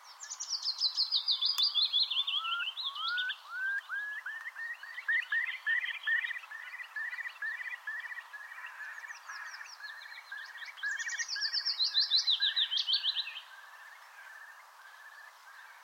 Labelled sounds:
Willow Warbler (Phylloscopus trochilus)
- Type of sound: song